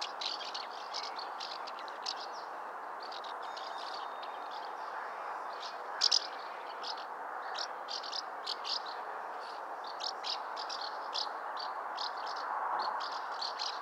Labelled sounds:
Common House Martin (Delichon urbicum)
- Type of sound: flight call